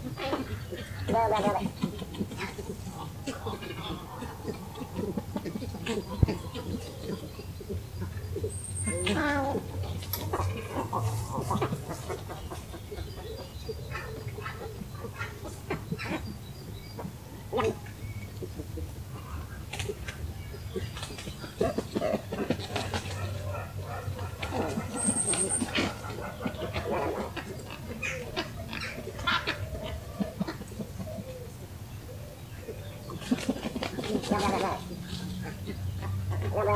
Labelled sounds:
Little Egret (Egretta garzetta)